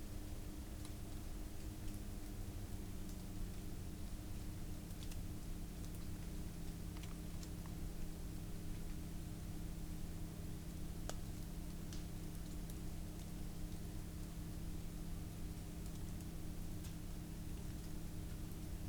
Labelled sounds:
Tawny Owl (Strix aluco)
- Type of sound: call